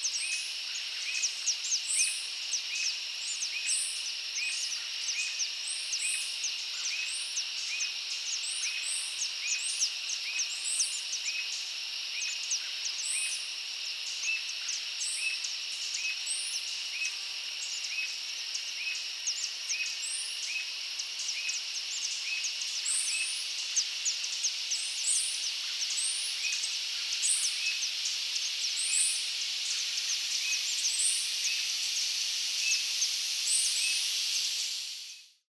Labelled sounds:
Mato Grosso Swift (Chaetura viridipennis)
- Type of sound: call